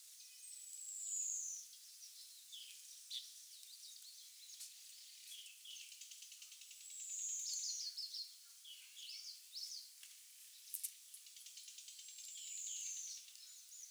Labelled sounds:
Hume's Leaf Warbler (Phylloscopus humei)
- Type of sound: song
- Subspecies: mandellii
- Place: Beijing, Peking University Campus, China
- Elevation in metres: 50
- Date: 2021-05-01 9:46